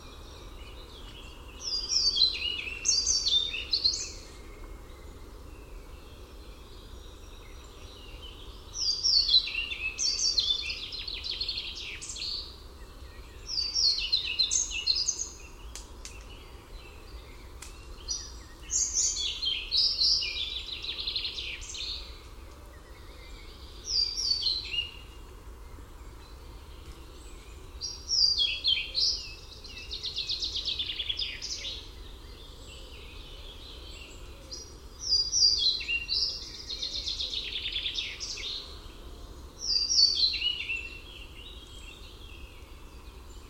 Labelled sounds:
European Pied Flycatcher (Ficedula hypoleuca)
- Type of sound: song